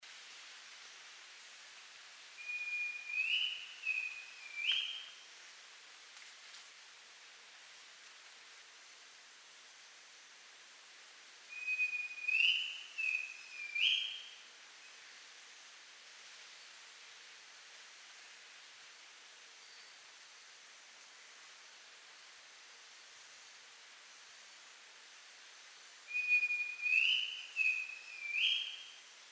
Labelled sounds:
Brown-winged Schiffornis (Schiffornis turdina)
- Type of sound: song
- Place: Estação Ecológica de Murici, Murici, Alagoas, Brazil
- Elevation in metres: 600
- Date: 2017-09-08 14:30
- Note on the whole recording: DCB 738-3